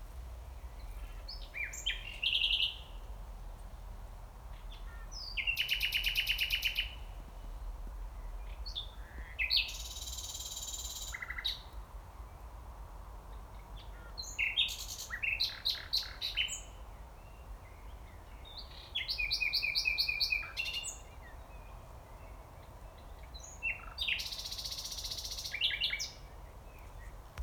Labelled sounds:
Common Nightingale (Luscinia megarhynchos)
- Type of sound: song